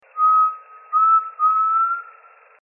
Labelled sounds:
Undulated Tinamou (Crypturellus undulatus)
- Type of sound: song
- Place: Finca San Jorge, Morelia/Caquetá, Colombia
- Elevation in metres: 240
- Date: 2020-04-20 17:00